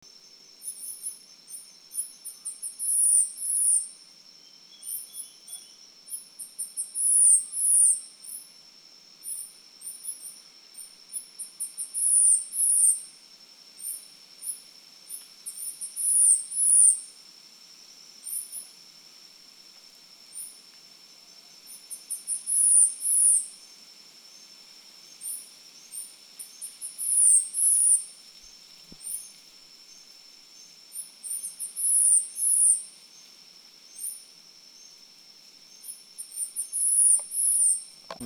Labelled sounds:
Pectoral Sparrow (Arremon taciturnus)
- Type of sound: song
- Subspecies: taciturnus
- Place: Açailândia, Açailândia, Maranhão, Brazil
- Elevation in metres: 240
- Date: 2019-01-19 08:30